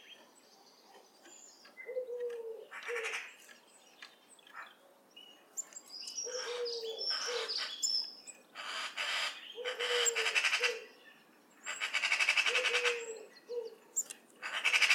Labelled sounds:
Eurasian Magpie (Pica pica)
- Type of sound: call